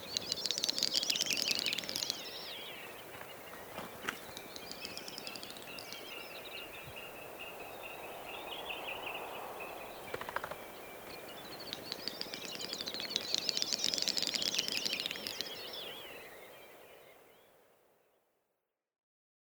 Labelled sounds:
Great Snipe (Gallinago media)
- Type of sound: lekking display male